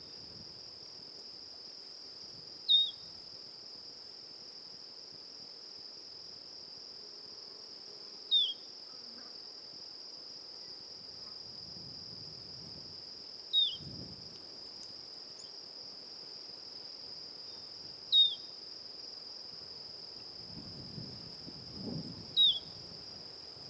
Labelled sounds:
Tropeiro Seedeater (Sporophila beltoni)